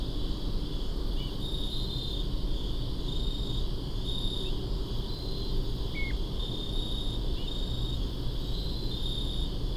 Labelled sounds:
Rose-breasted Grosbeak (Pheucticus ludovicianus)
- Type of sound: nocturnal flight call
- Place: Elkins Park, PA, United States
- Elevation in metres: 60
- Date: 2022-09-16 00:06